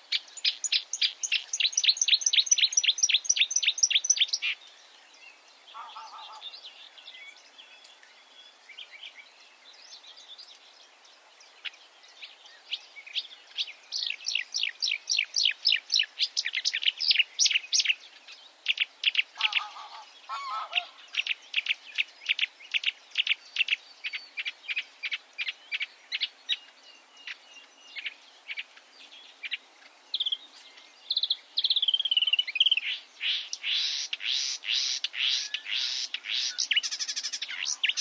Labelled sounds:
Marsh Warbler (Acrocephalus palustris)
- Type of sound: song